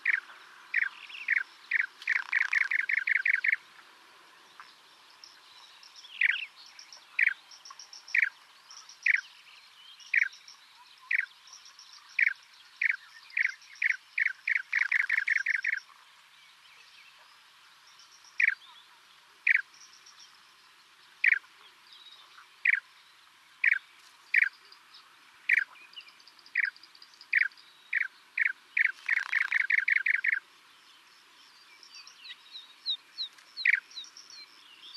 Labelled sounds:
Little Rush Warbler (Bradypterus baboecala)
- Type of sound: song